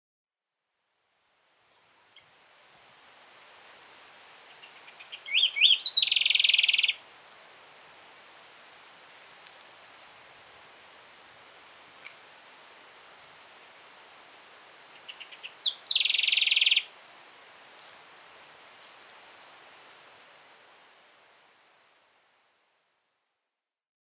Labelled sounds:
House Wren (Troglodytes aedon)
- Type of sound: song
- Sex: male
- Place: El Eden del Combeima, Ibagué, Tolima, Colombia
- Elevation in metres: 1600
- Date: 2022-11-05 11:47